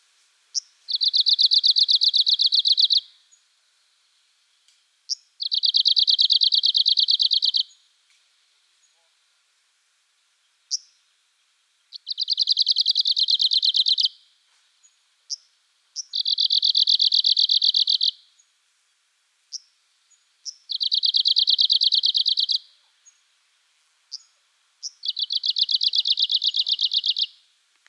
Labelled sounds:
Arctic Warbler (Phylloscopus borealis)
- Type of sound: call, song
- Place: Kabansk, Kabansky District, Buryatiya Republits, Russian Federation
- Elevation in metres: 460
- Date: 2019-06-21 05:00